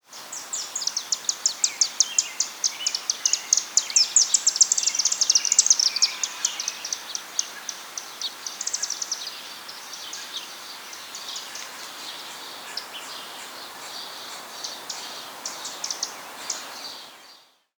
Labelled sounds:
Chimney Swift (Chaetura pelagica)
- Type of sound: call
- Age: adult
- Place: Toronto, Toronto Division, Ontario, Canada
- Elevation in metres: 120
- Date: 2018-06-13 07:00
- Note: Neumann KMR82i. High overhead